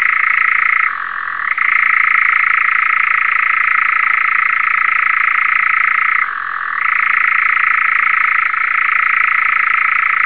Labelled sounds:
European Nightjar (Caprimulgus europaeus)
- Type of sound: song